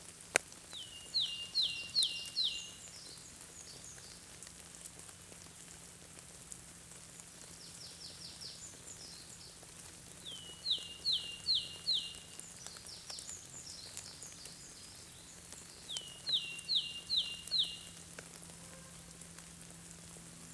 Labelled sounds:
Willow Tit (Poecile montanus)